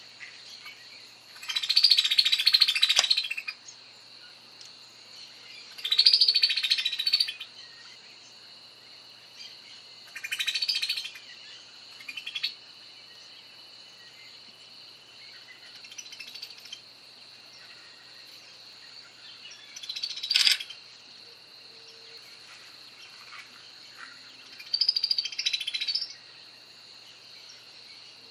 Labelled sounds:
Shiny Cowbird (Molothrus bonariensis)
- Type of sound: song
- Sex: male
- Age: adult
- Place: Santa Rita do Novo Destino, Goiás, Chácara Jayrson, Brazil
- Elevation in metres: 500
- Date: 2020-11-08 6:01